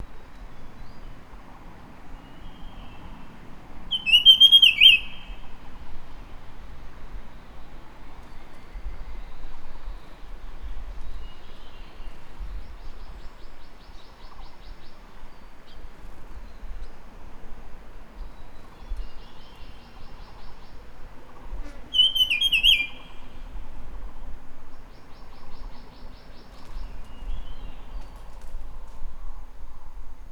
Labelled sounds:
Dusky Fulvetta (Schoeniparus brunneus)
- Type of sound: song
- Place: Daguan tunnel, Shuili Township, Nantou County, Taiwan Province, Taiwan
- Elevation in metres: 400
- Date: 2018-03-18 08:01